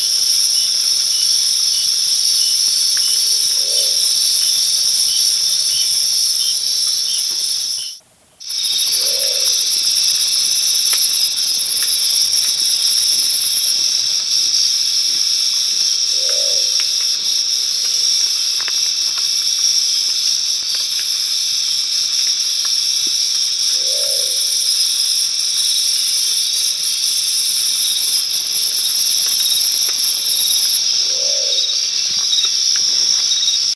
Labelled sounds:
Crested Owl (Lophostrix cristata)
- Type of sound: song